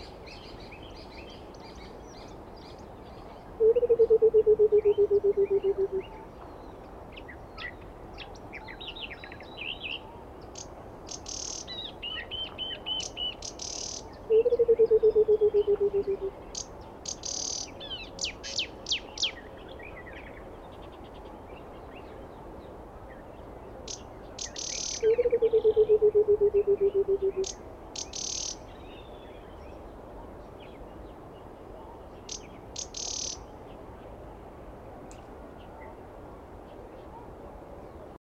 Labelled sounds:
White-browed Coucal (Centropus superciliosus)
- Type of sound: song